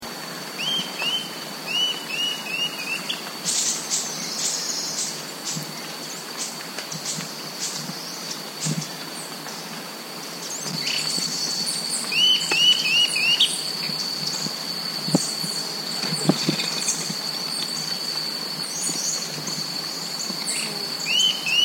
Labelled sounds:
Yungas Tyrannulet (Phyllomyias weedeni)
- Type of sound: call
- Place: Cerro Asunta Pata, La Paz, Bolivia
- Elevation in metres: 850
- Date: 1997-02-06 08:38
- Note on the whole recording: Three birds together in upper canopy and at least one more bird calling nearby. At 1150 m